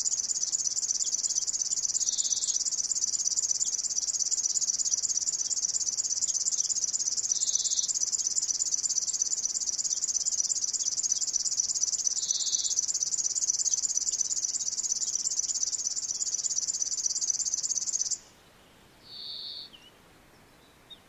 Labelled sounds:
River Warbler (Locustella fluviatilis)
- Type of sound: song